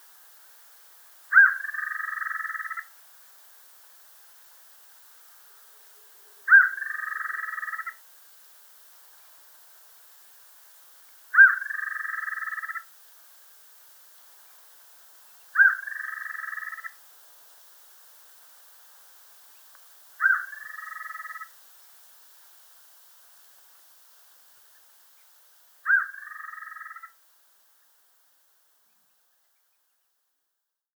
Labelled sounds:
Black-crowned Antshrike (Thamnophilus atrinucha)
- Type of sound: call